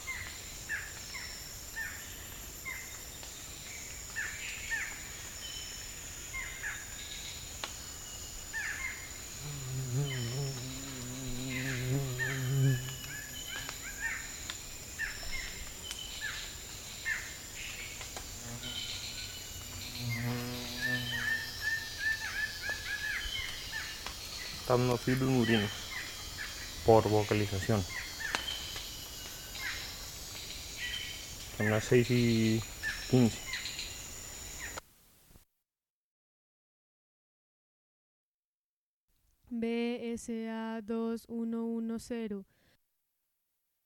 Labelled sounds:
Mouse-colored Antshrike (Thamnophilus murinus)